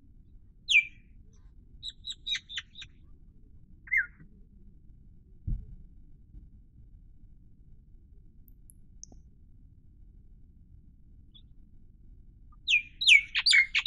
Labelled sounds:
Common Myna (Acridotheres tristis)
- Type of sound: call